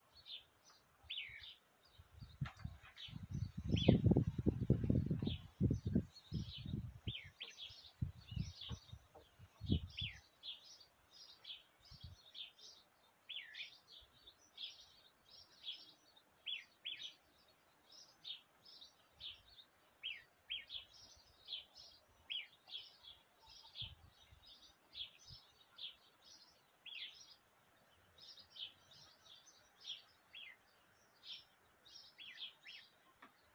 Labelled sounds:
White-crested Elaenia (Elaenia albiceps)
- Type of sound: dawn song
- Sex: male
- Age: adult
- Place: Gorbea, Cautín, Araucanía, Chile
- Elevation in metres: 100
- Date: 2022-12-28 13:00
- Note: Habitat: vegetation type, Aristotelia chilensis